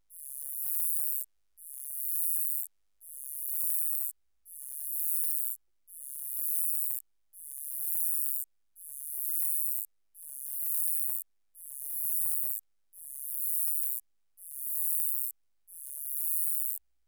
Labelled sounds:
Rough Saddle Bush-cricket (Uromenus rugosicollis)
- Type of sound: calling song
- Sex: male
- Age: adult
- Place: Fillols, Canigou (Camping les Sauterelles), Pyrenees Orientales, France
- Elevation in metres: 850
- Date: 1996-08-24
- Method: studio recording
- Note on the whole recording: Individual: a+c, line, ind.a links, ind.c rechts (verwisseld?), oversturing mic?, 22°C, setting:3, social: mm